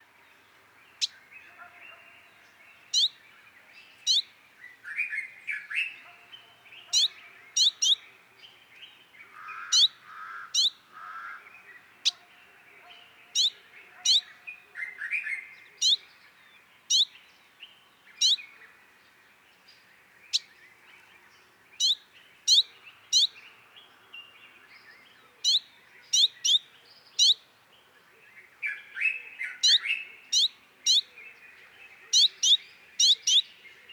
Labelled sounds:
Red-billed Firefinch (Lagonosticta senegala)
- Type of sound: call
- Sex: male
- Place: Chisipite, Harare, Zimbabwe
- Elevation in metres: 1500
- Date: 1995-04-03 07:00
- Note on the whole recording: on ground